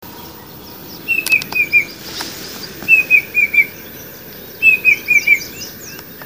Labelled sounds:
Banded Bay Cuckoo (Cacomantis sonneratii)
- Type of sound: song
- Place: Pale-Velsao, Goa, India
- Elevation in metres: 10
- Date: 2014-06-15 12:30